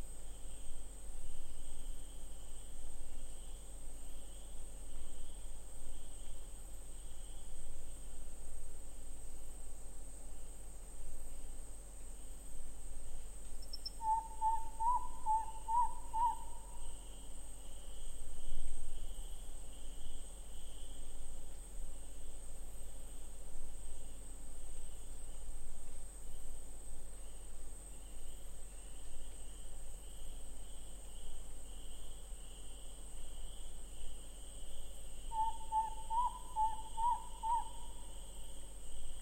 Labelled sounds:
Spotted Antpitta (Hylopezus macularius)
- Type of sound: call